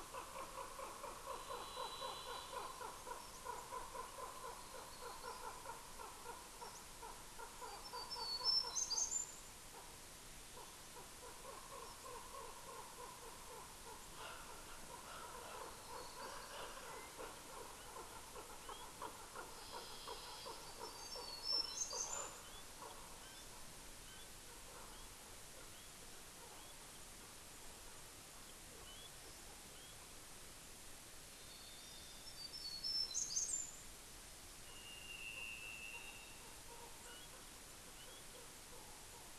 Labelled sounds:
Townsend's Warbler (Setophaga townsendi)
- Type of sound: song